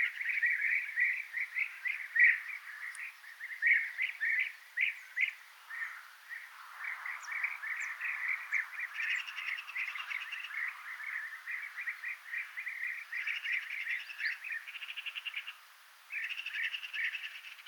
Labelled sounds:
European Bee-eater (Merops apiaster)
- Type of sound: flight call